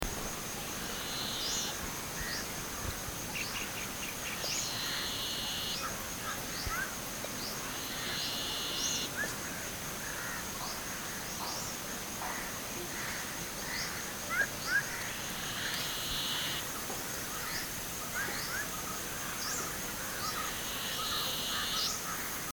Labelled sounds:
Common Iora (Aegithina tiphia)
- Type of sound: call
- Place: Aprora Woods, Goa, India
- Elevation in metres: 20
- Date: 2010-01-08